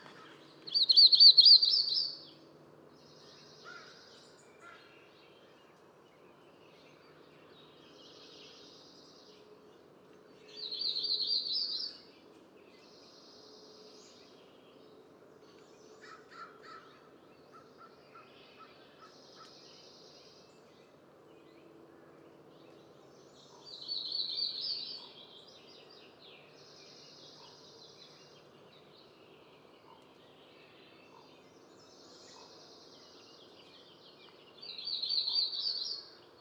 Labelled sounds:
Myrtle Warbler (Setophaga coronata)
- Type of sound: song
- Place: Domano Park, Canada
- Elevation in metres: 600
- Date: 2022-07-07 07:30